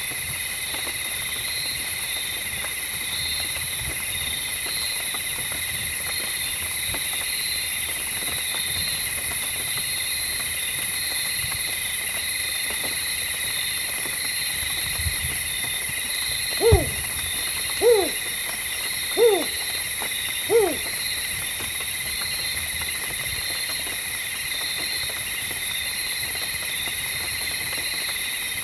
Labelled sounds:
Mottled Owl (Strix virgata)
- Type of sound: song